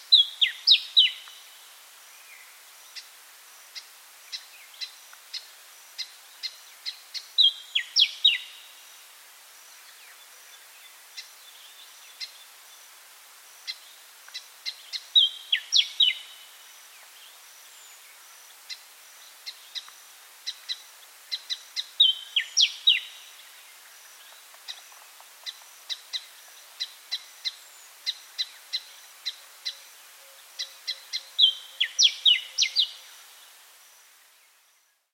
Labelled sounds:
Grey Sunbird (Cyanomitra veroxii)
- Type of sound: song